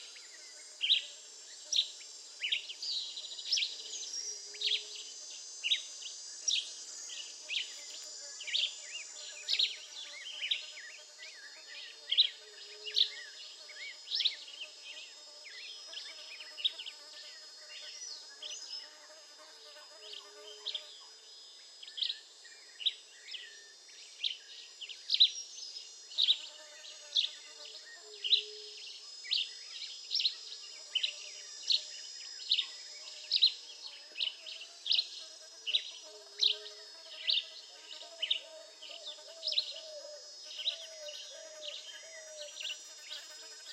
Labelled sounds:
Yellow-green Vireo (Vireo flavoviridis)
- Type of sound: song